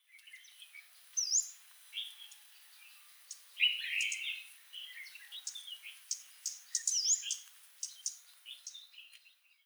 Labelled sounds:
Yellow-browed Warbler (Phylloscopus inornatus)
- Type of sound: call
- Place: Ban Vatnak, Vientiane Prefecture, Laos
- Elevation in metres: 180
- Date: 2020-10-24 17:00
- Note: Calling twice, in garden